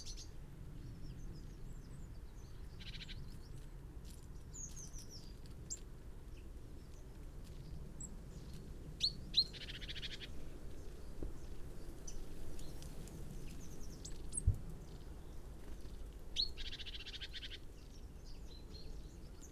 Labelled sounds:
Great Tit (Parus major)
- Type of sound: call